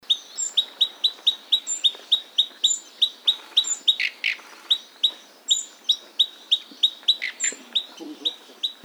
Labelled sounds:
Collared Bush Robin (Tarsiger johnstoniae)
- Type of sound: call
- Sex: female
- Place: Dasyeushan Forest Reserve (upper section), Taiwan
- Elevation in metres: 2600
- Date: 2014-05-29 10:48
- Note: Sound ID kindly confirmed by Ko Jerome